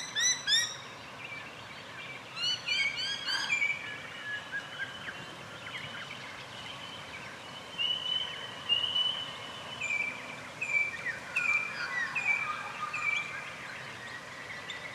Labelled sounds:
Noisy Miner (Manorina melanocephala)
- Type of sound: dawn song